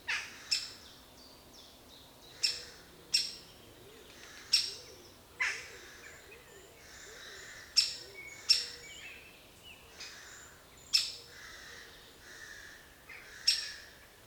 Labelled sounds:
Great Spotted Woodpecker (Dendrocopos major)
- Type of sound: begging call, call, drumming
- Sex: female, male
- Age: juvenile
- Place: Ryedale District (near West Heslerton), North Yorkshire, England, United Kingdom
- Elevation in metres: 170
- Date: 2014-06-13 06:15